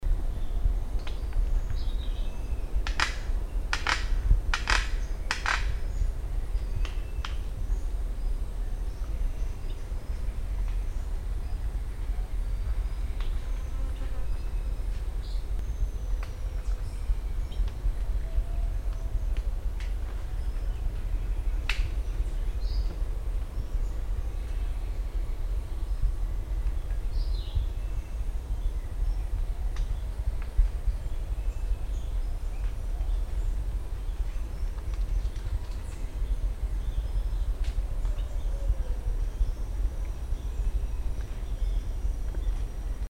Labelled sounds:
Yellow-eared Toucanet (Selenidera spectabilis)
- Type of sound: call
- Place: Altos del Torreón, Altos de Cerro Azul, Panama
- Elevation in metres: 800
- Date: 2014-04-27 09:00
- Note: One of a pair feeding from non-native pine cones by picking them off trees and rolling them in beak, presumably to extract seeds. Typical rasping call and then single clacking noises